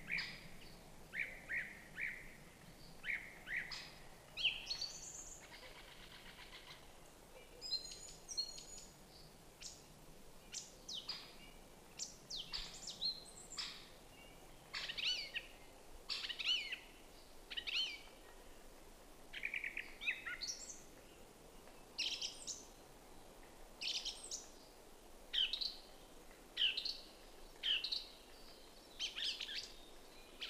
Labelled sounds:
Song Thrush (Turdus philomelos)
- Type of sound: song